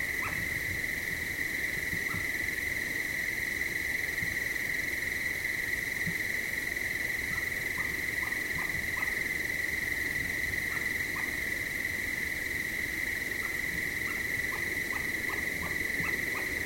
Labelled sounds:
Western Screech Owl (Megascops kennicottii)